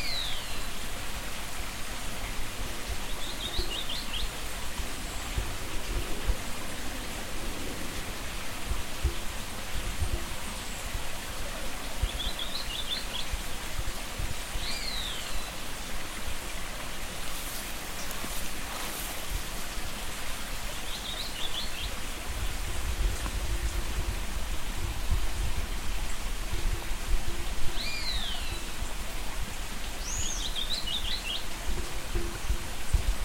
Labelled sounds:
Brown-capped Vireo (Vireo leucophrys)
- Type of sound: song